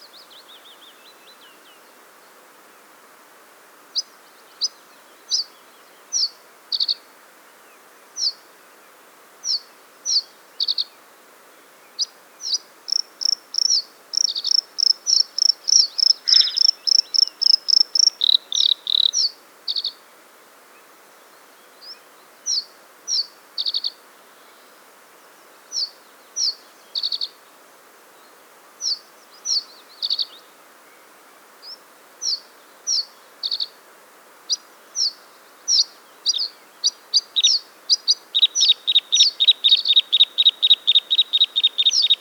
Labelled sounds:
Bluethroat (Luscinia svecica)
- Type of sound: song